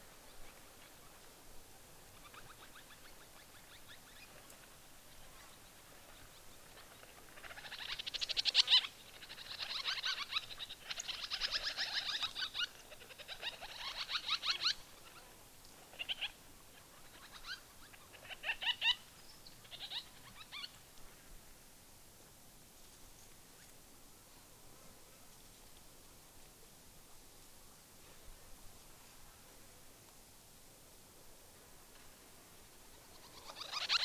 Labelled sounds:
Scissor-tailed Kite (Chelictinia riocourii)
- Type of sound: call